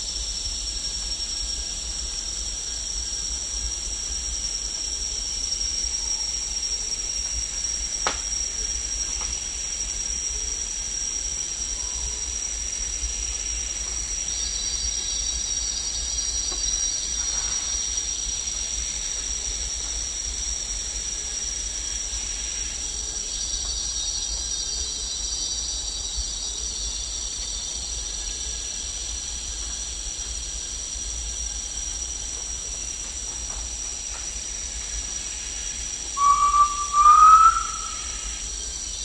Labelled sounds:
Bornean Peacock-Pheasant (Polyplectron schleiermacheri)
- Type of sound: song